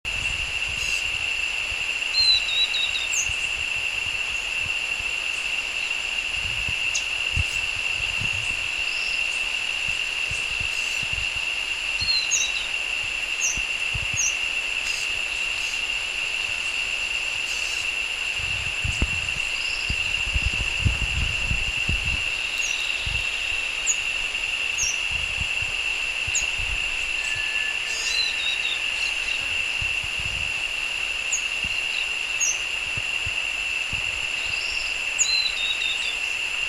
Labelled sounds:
Southern Beardless Tyrannulet (Camptostoma obsoletum)
- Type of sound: song
- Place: Puntarenas, Costa Rica
- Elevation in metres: 130
- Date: 2014-02-24 17:00